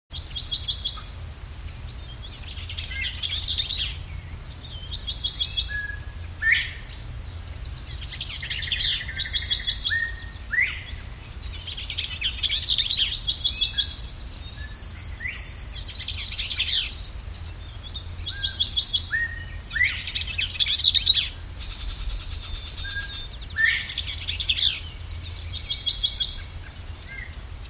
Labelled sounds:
Bell's Vireo (Vireo bellii)
- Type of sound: song
- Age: adult
- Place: Rock Bridge (near Columbia), Boone County, Missouri, United States
- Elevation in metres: 180
- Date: 2021-07-03 08:32
- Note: Recorded with Voice Record Pro on iPhone7, normalized to -3dB and converted to mp3. Beginning and end trimmed to remove noises by the recordist but otherwise no modifications. Bird was singing from low branches of a bush, 1-3 feet off the ground, in a mixed grass-shrub-small deciduous tree area